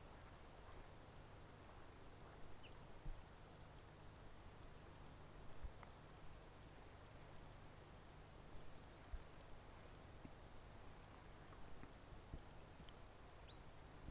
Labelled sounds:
Goldcrest (Regulus regulus)